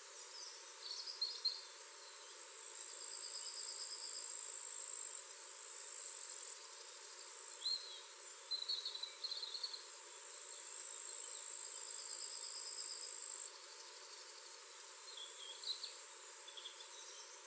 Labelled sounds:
European Robin (Erithacus rubecula)
- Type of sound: song